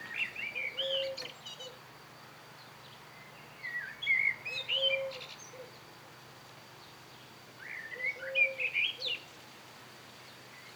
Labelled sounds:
Common Blackbird (Turdus merula)
- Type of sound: song
- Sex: male
- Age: adult
- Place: Pavlice, Trnava, Trnavský kraj, Slovakia
- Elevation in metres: 130
- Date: 2023-05-20 12:30
- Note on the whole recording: gardens at the end of the village, clear sky, no wind, +20 degrees Celsius, high-passed